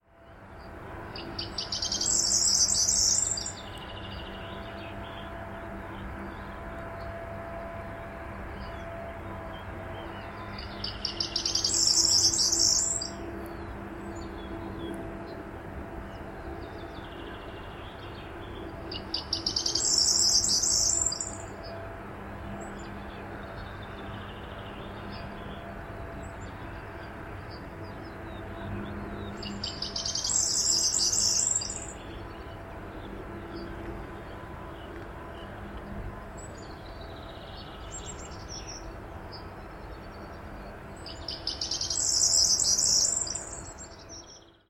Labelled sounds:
Corn Bunting (Emberiza calandra)
- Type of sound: song
- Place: Berlin, Berlin, Germany
- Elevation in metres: 70
- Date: 2004-04-24 00:00